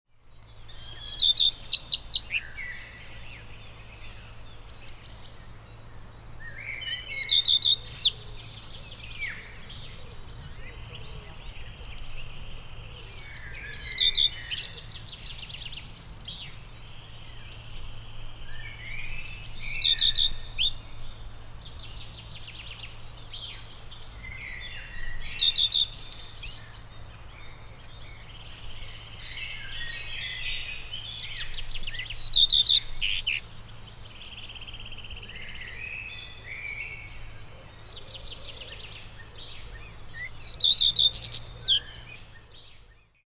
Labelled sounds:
Common Redstart (Phoenicurus phoenicurus)
- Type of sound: song
- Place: Margencel, Jouvernex (Haute-Savoie), France
- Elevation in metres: 460
- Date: 2013-05-09